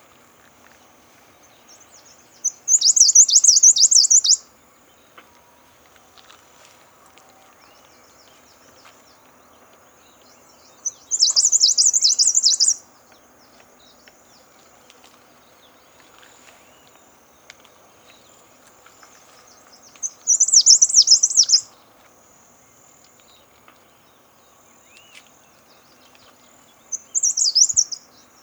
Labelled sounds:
Blyth's Leaf Warbler (Phylloscopus reguloides)
- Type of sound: song